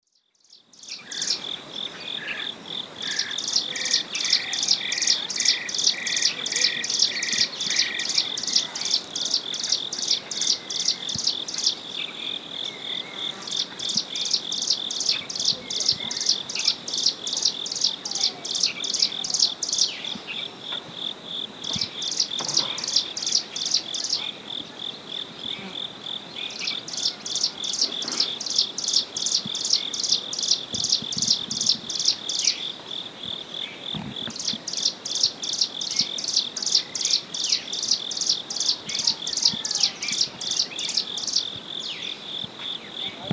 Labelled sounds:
Striped Prinia (Prinia striata)
- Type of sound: song
- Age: adult
- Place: Guiyang, Guizhou, China
- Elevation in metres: 1300
- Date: 2022-06-04 08:30